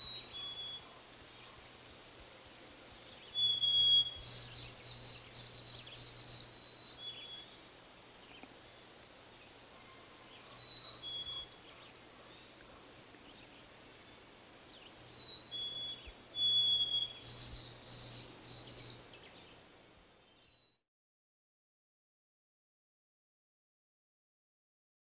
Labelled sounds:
White-throated Sparrow (Zonotrichia albicollis)
- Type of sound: song